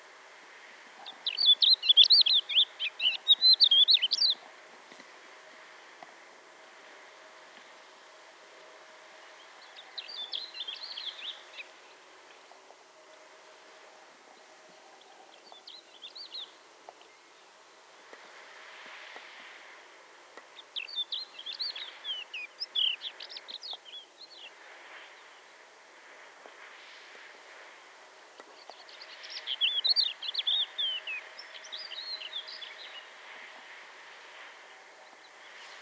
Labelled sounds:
Thekla's Lark (Galerida theklae)
- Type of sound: song, song in flight
- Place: Salses-le-Château, Pyrénées-Orientales, Occitanie, France
- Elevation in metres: 170
- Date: 2018-04-21 13:00